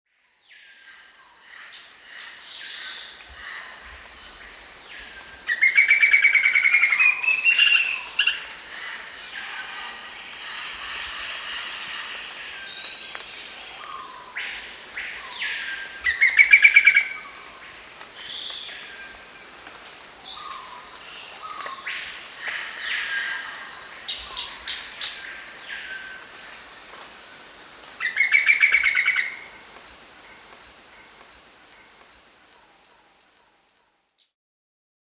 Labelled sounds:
Dusky Antbird (Cercomacroides tyrannina)
- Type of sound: song
- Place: Rio Grande, Sierra de Imataca, Bolivar, Venezuela
- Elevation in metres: 300